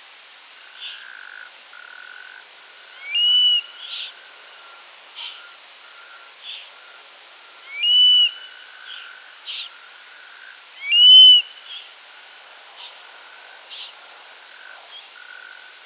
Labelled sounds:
Eurasian Stone-curlew (Burhinus oedicnemus)